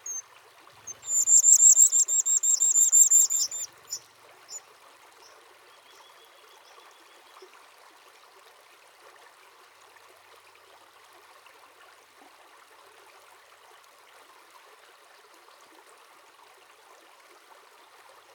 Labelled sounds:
White-throated Dipper (Cinclus cinclus)